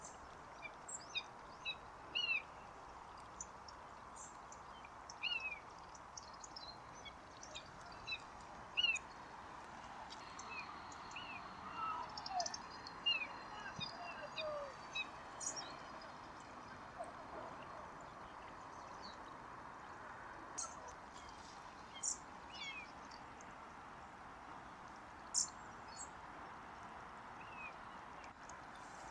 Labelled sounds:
Common Buzzard (Buteo buteo)
- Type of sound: flight call
- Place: Sítio de Cabanas, São Vicente, Braga, Braga, Portugal
- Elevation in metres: 150
- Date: 2023-10-23 16:45